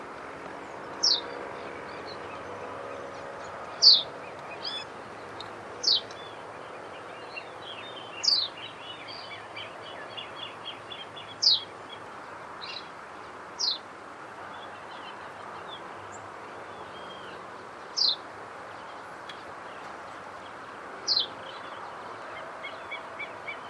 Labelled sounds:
Southern Yellowthroat (Geothlypis velata)
- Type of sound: call
- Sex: male
- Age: adult
- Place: Setor Samambaia, mata seca, perto da UFG-Agronomia, Goiânia-Goiás, Brazil
- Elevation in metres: 750
- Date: 2020-07-07 6:43